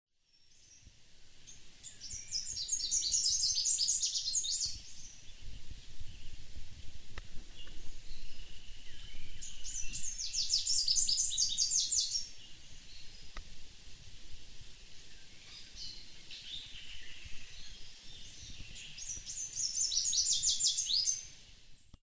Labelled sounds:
Chestnut-capped Warbler (Basileuterus delattrii)
- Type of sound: song
- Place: Juayua, Sonsonate, El Salvador
- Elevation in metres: 1800
- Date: 2016-06-26 07:00